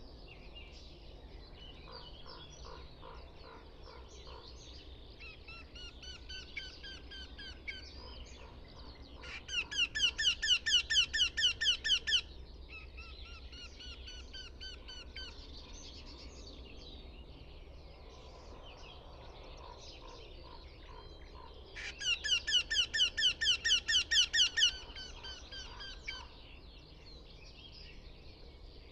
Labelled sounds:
Eurasian Wryneck (Jynx torquilla)
- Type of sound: song